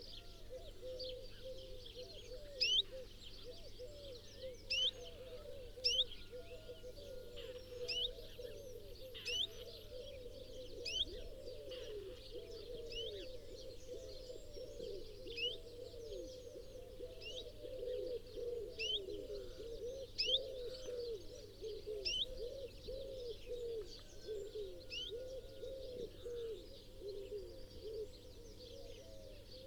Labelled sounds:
Common Chiffchaff (Phylloscopus collybita)
- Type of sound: call